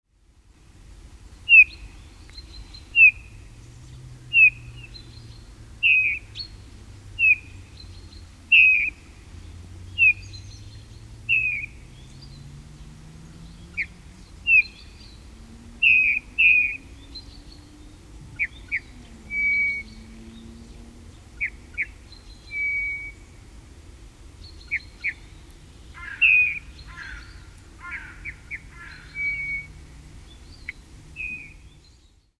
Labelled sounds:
Eurasian Bullfinch (Pyrrhula pyrrhula)
- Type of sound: call, subsong
- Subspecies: europaea
- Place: Lindholm Hoved, Ry, Skanderborg Municipality, Central Denmark Region, Denmark
- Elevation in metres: 30
- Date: 2022-03-19 14:30